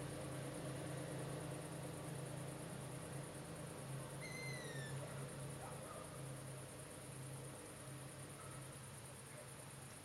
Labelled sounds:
Long-eared Owl (Asio otus)
- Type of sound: begging call